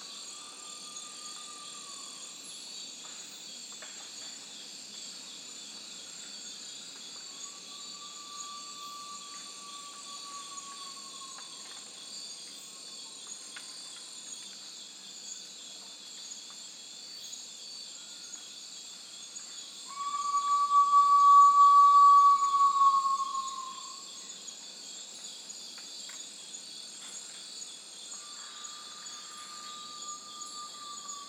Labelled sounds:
Philippine Megapode (Megapodius cumingii)
- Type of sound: song